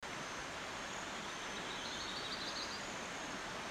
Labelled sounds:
Wedge-billed Woodcreeper (Glyphorynchus spirurus)
- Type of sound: song
- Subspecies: pallidulus
- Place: Yaviza, Darién Province, Panama
- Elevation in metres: 100
- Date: 2021-11-19 06:15
- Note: Not modified. The sound was made by one of a feeding (presumed) pair